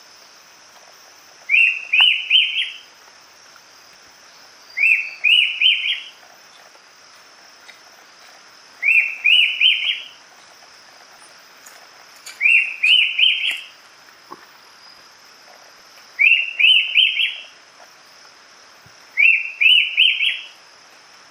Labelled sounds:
Rufous-tailed Attila (Attila phoenicurus)